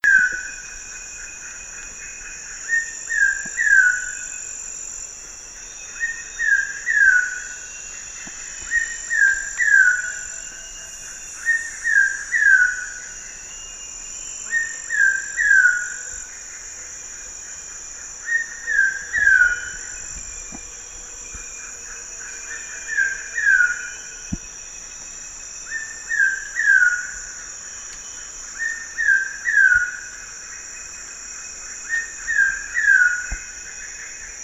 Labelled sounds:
Olive Long-tailed Cuckoo (Cercococcyx olivinus)
- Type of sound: call
- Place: Ankasa Game Reserve, Ghana
- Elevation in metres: 80
- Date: 2013-09-14 07:30
- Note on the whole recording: 3-note calls